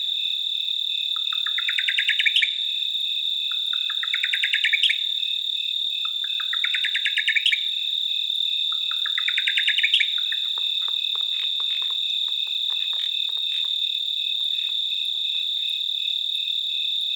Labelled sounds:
Buff-collared Nightjar (Antrostomus ridgwayi)
- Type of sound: song